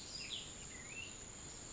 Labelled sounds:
Melanesian Flycatcher (Myiagra caledonica)
- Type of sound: call
- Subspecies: melanura
- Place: Cook's Bay lower northern river plantation, Vanuatu
- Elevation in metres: 17
- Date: 2020-12-11 16:29